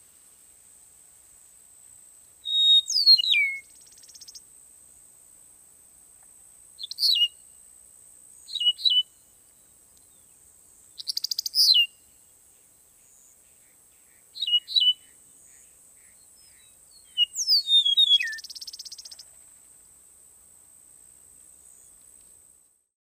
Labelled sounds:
Eastern Meadowlark (Sturnella magna)